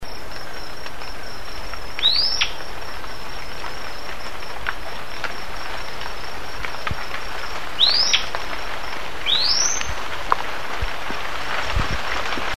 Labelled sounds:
Chestnut-capped Piha (Lipaugus weberi)
- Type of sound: song
- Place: Antioquia, Mpio. Amalfi, Vereda Guayabito, Finca Costa Rica, Colombia
- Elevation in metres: 1800